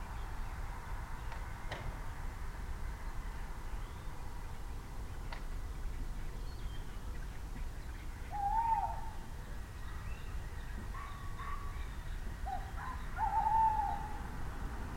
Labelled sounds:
Tawny Owl (Strix aluco)
- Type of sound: call